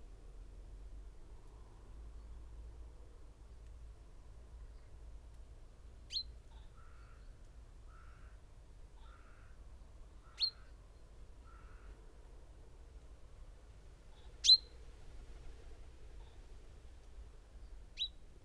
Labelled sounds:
Common Chaffinch (Fringilla coelebs)